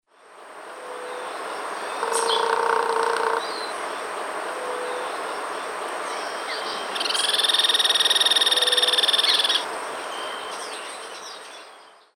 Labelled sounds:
Scarlet-backed Woodpecker (Veniliornis callonotus)
- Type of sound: call
- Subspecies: callonotus
- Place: Esmeraldas: Playa de Oro, village and vicinity, Río Santiago, Ecuador
- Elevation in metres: 60